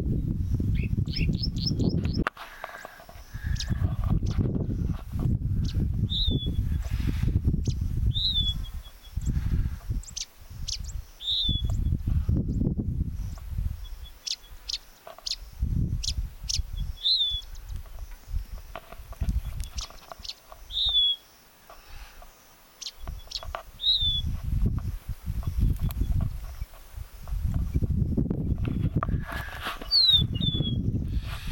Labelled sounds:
Rufous-naped Lark (Mirafra africana)
- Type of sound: call, imitation, mimicry/imitation
- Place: Waveren near Bultfontein rd, Bloemfontein, Free State, South Africa
- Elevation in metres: 1300
- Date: 2020-01-02 08:30